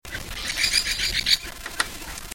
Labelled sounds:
Cardinal Woodpecker (Dendropicos fuscescens)
- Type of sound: call
- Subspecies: fuscescens
- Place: West Coast National Park, Langebaan, South Africa
- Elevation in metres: 10
- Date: 2009-11-03 09:21